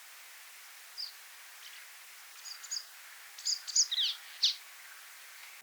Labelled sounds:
Icterine Warbler (Hippolais icterina)
- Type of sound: flight call, nocturnal flight call
- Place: Arnhem, Arnhem, Gelderland, Netherlands
- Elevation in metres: 10
- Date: 2018-05-09 03:20